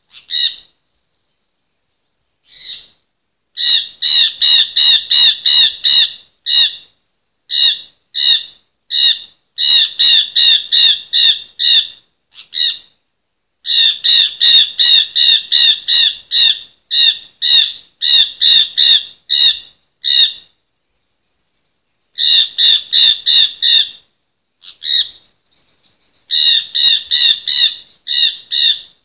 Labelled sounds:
Golden-capped Parakeet (Aratinga auricapillus)
- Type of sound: song